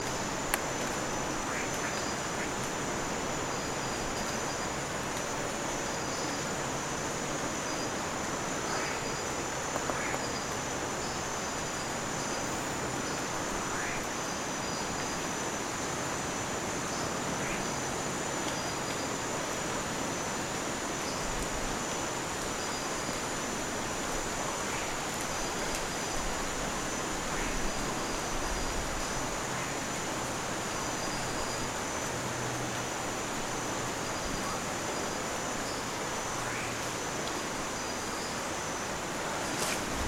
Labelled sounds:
Purple-throated Fruitcrow (Querula purpurata)
- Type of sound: call
- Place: La Chocoana, Guachalito, Nuquí, Chocó, Colombia
- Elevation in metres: 10
- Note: Croaking noise is of this species. Just after dawn inside near-primary forest